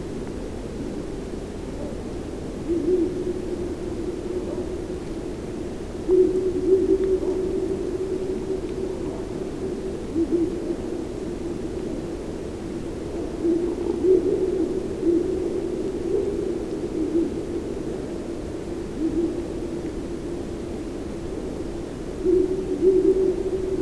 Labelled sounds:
Ural Owl (Strix uralensis)